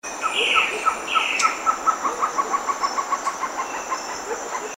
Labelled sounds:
Baird's Trogon (Trogon bairdii)
- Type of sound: song
- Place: Bosque del Rio Tigre Lodge, Osa Peninsula, Costa Rica
- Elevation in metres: 100
- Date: 2012-07-05